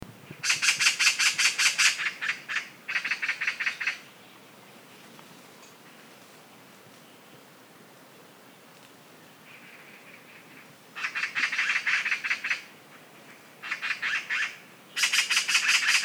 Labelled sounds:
Oriental Magpie (Pica serica)
- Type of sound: call
- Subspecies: anderssoni
- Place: Fujin Hei Yupao National Wetlands Park, Heilongjiang, China
- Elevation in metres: 60
- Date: 2012-07-03 17:30
- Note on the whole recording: I am guessing the subspecies based on range